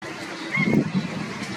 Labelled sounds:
Nordmann's Greenshank (Tringa guttifer)
- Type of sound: call
- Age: adult
- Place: Cairns City, Cairns Regional, Queensland, Australia
- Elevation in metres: 0
- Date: 2021-01-14 06:30